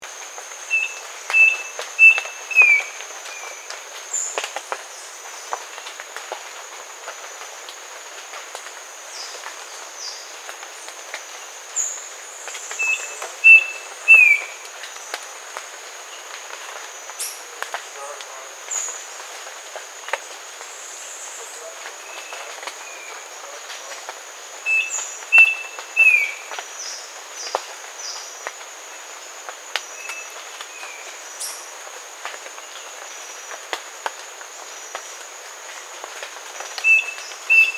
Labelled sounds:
Chestnut-backed Antbird (Poliocrania exsul)
- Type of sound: song
- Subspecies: maculifer
- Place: Rio Silanche, Pedro Vicente Maldonado, Pichincha, Ecuador
- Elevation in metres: 400
- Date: 2008-01-14 09:00